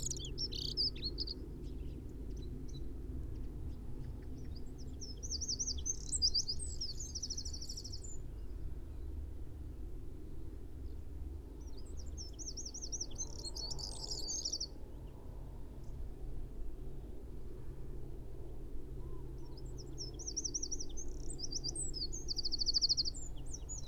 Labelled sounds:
Dunnock (Prunella modularis)
- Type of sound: song
- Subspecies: occidentalis
- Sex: male
- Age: adult
- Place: Ryedale District (near Helperthorpe), North Yorkshire, England, United Kingdom
- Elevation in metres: 90
- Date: 2022-03-19 08:00